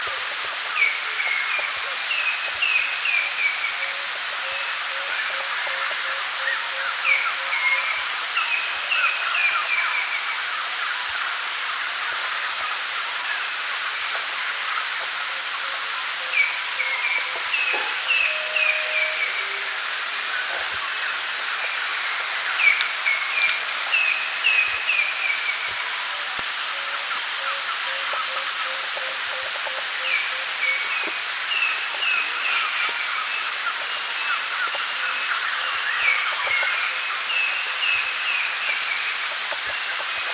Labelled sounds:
Blue-breasted Kingfisher (Halcyon malimbica)
- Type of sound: call, song
- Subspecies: forbesi
- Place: Bouna, Savanes, Ivory Coast
- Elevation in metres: 200
- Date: 2018-01-26 06:00
- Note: 6 strophes of stereotypical song